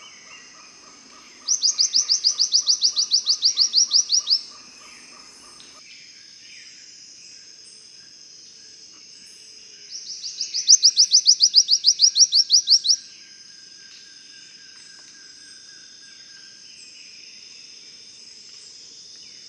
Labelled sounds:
White-browed Gnatcatcher (Polioptila bilineata)
- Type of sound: song